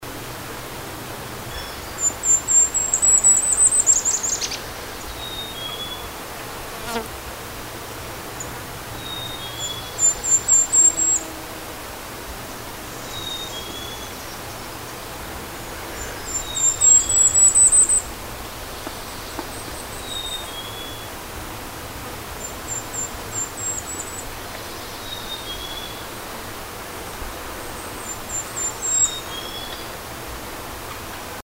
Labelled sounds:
Golden-crowned Kinglet (Regulus satrapa)
- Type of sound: call, song
- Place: Appalachian Trail, near New Found Gap, Sevier, Tennessee, United States
- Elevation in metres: 1700
- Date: 2013-06-23 11:00